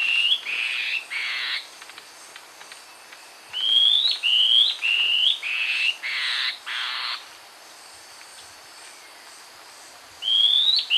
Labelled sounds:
White-throated Antbird (Oneillornis salvini)